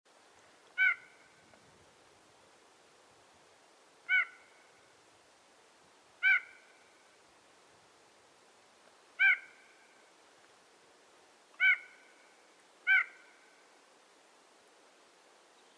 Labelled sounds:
White-breasted Nuthatch (Sitta carolinensis)
- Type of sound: call
- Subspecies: alexandrae
- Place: La Corona Arriba, Sierra San Pedro Martir, Baja California, Mexico
- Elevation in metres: 2600
- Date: 2001-06-15 18:40